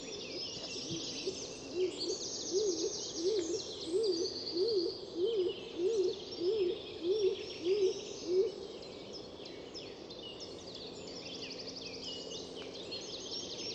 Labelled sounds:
Stock Dove (Columba oenas)
- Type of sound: song
- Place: Forêt Domaniale des Trois Pignons (near Arbonne-la-Forêt), Seine-et-Marne, Île-de-France, France
- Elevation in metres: 70
- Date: 2020-05-12 06:00